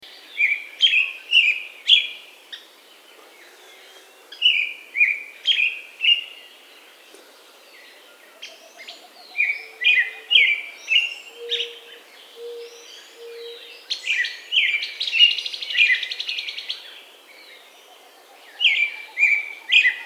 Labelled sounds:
American Robin (Turdus migratorius)
- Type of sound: song
- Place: Duck Creek SWA, Logan Co., Colorado, United States
- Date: 2007-05-24 09:40